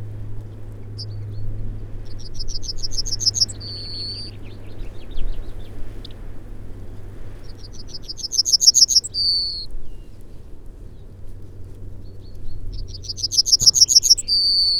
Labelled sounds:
Yellowhammer (Emberiza citrinella)